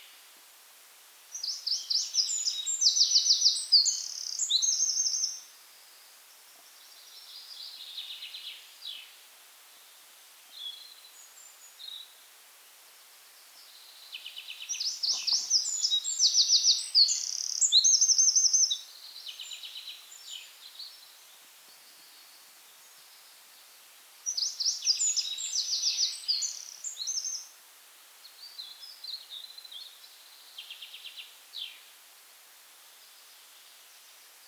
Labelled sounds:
Eurasian Wren (Troglodytes troglodytes)
- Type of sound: song